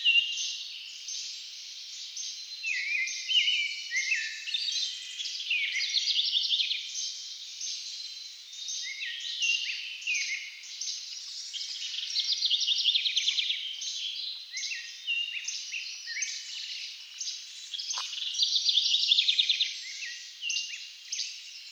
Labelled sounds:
House Wren (Troglodytes aedon)
- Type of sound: song